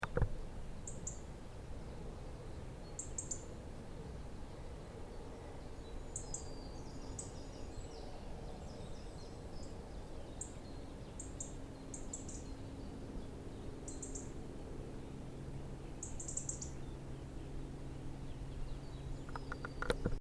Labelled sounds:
European Robin (Erithacus rubecula)
- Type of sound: call
- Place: Woodwalton Fen NNR, Ramsey, Cambridgeshire, England, United Kingdom
- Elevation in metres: 0
- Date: 2019-07-10 09:00
- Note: Call from bird in thicket by path